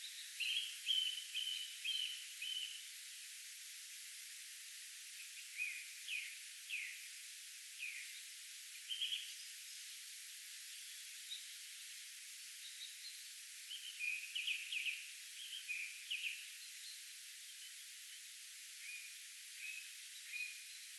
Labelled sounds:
Song Thrush (Turdus philomelos)
- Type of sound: song